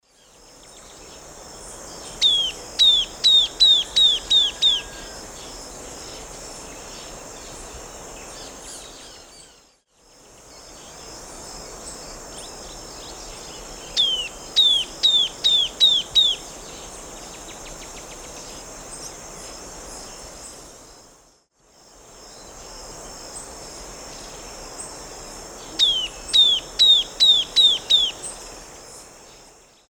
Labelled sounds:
Southern Beardless Tyrannulet (Camptostoma obsoletum)
- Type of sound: song
- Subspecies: sclateri
- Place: Esmeraldas: Playa de Oro, village and vicinity, Río Santiago, Ecuador
- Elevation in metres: 60
- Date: 1997-04-12